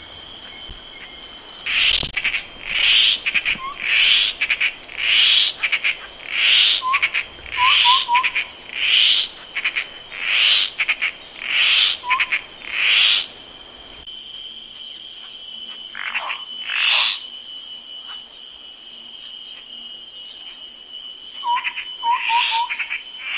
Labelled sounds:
Fluffy-backed Tit-Babbler (Macronus ptilosus)